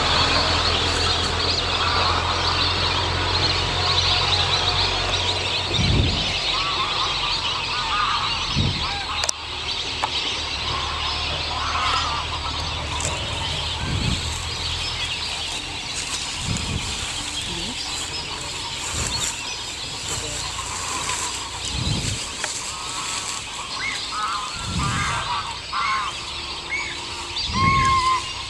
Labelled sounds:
Greylag Goose (Anser anser)
- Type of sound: call